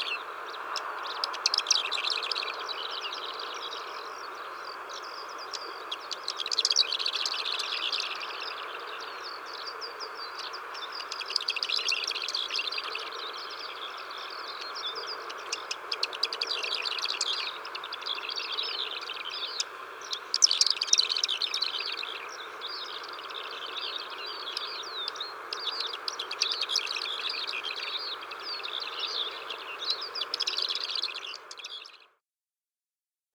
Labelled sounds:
Mediterranean Short-toed Lark (Alaudala rufescens)
- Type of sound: song